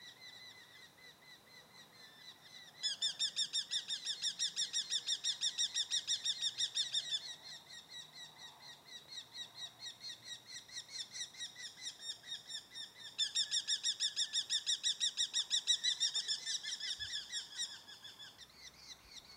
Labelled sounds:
Eurasian Hobby (Falco subbuteo)
- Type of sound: alarm call, call
- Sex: female
- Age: juvenile
- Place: Hålanda, Ale Municipality, Västra Götaland County, Sweden
- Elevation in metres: 60
- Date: 2012-08-09 17:00